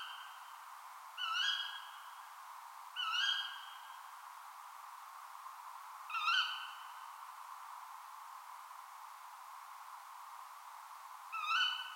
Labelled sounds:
Tawny Owl (Strix aluco)
- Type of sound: call